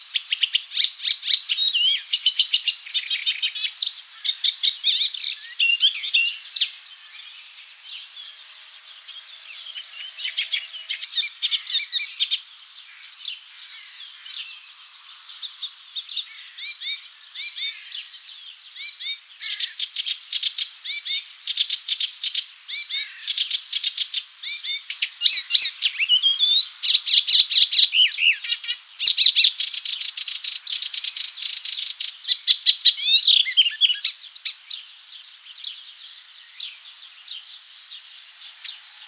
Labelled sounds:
Icterine Warbler (Hippolais icterina)